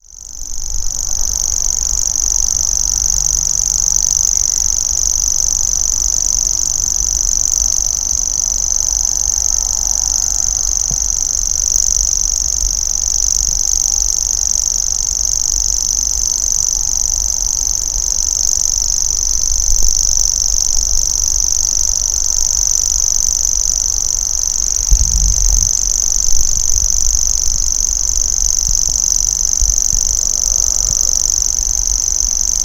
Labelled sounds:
Common Grasshopper Warbler (Locustella naevia)
- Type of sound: song
- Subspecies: naevia
- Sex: male
- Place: Järvenpää, Helsinki, Uusimaa, Finland
- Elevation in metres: 40
- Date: 2017-07-13 23:30
- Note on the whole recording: Ringed soon after the recording. Grass meadow with some bush. Light noise filtering used. Traffic noise in background